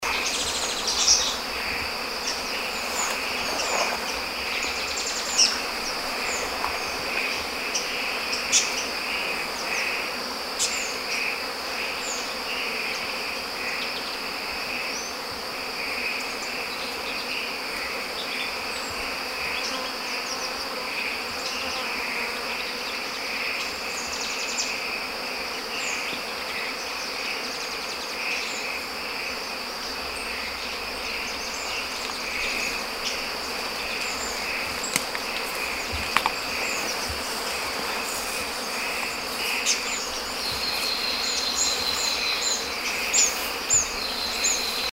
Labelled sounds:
Bannerman's Weaver (Ploceus bannermani)
- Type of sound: call
- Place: Mount Oku, Bamenda Highlands, Cameroon
- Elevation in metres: 2200
- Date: 2012-04-05
- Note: A pair moving through the upper canopy of trees in open forest with a small mixed canopy flock